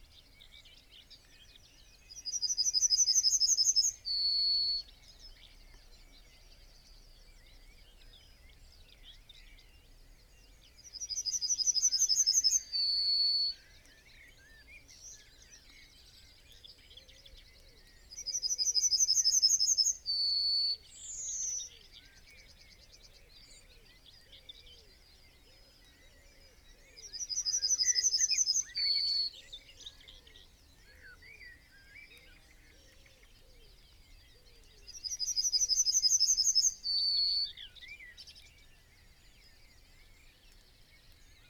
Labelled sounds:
Yellowhammer (Emberiza citrinella)
- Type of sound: song